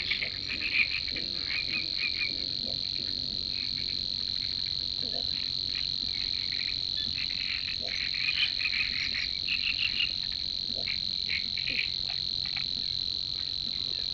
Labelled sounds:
Great Reed Warbler (Acrocephalus arundinaceus)
- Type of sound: song